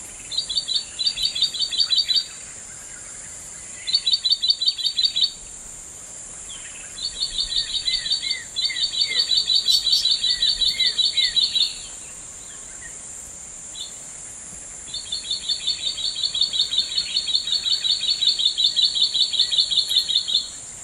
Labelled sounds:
Banded Prinia (Prinia bairdii)
- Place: Bakoumba, Lekoko, Haut-Ogooue, Gabon
- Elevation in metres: 550
- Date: 2021-08-26 16:43
- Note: In thick vegetation next to a pond At least three individuals